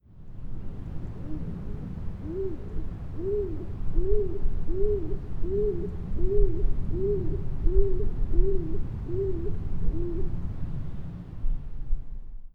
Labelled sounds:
Stock Dove (Columba oenas)
- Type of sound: song
- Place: Tychy, Mikołów County, śląskie, Poland
- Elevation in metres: 300
- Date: 2019-07-07 14:48
- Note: The same bird as XC485071. Beech forest, recorder left under the tree with the nest hole, low pass filter 1000 Hz 6 dB, windy, ZOOM H1